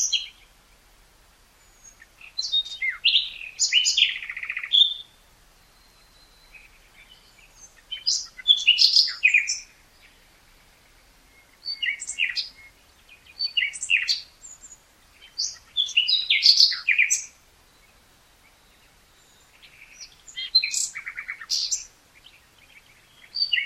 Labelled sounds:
Common Nightingale (Luscinia megarhynchos)
- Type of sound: song